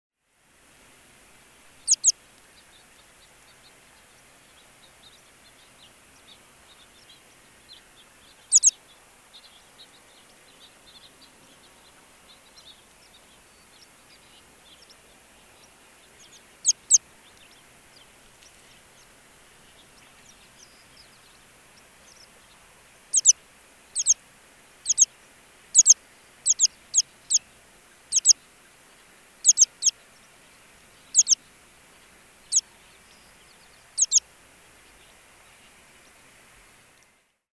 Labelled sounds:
Buff-bellied Pipit (Anthus rubescens)
- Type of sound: call
- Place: Fiesta Island, San Diego, California, United States
- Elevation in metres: 0
- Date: 2018-11-14 14:51
- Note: along and calling from ground from close range